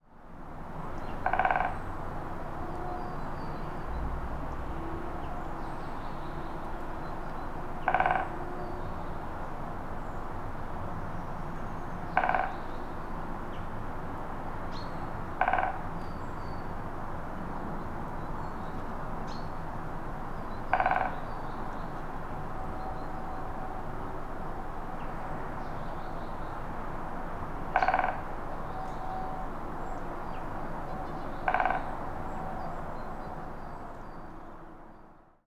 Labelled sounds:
Great Spotted Woodpecker (Dendrocopos major)
- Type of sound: drumming
- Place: Gemeinde Schlins (near Schlins), Feldkirch, Vorarlberg, Austria
- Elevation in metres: 550
- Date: 2022-12-20 09:30
- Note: not modified, normalized -10db from unattended recording, garden - forest edge: normalized -3db Aufnahme mit Windschutz vom Balkon aus